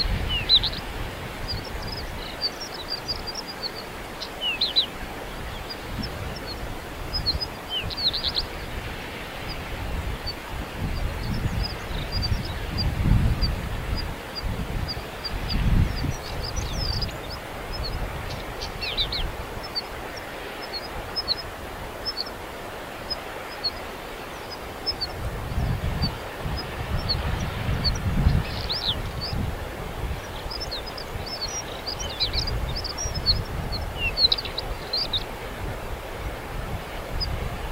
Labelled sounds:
Northern Wheatear (Oenanthe oenanthe)
- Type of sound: song